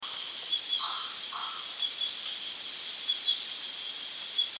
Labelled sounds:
Paria Whitestart (Myioborus pariae)
- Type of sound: call
- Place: Cerro Humo, Sucre, Venezuela
- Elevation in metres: 950
- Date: 2009-03-13